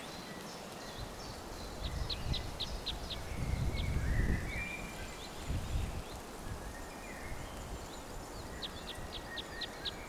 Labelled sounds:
Red Crossbill (Loxia curvirostra)
- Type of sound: call